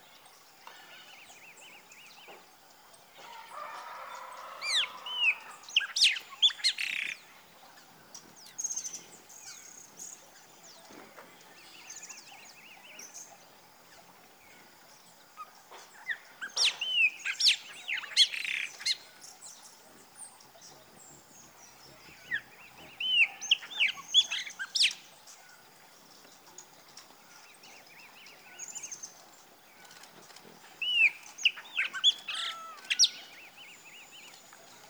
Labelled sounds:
Chopi Blackbird (Gnorimopsar chopi)
- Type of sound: song